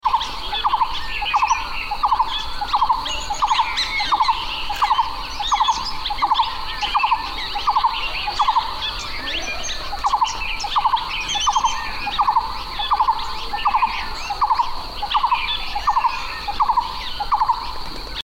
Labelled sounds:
Blue-throated Barbet (Psilopogon asiaticus)
- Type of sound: song
- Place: Mangoli, India
- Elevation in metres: 1400
- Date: 2016-03-16 04:30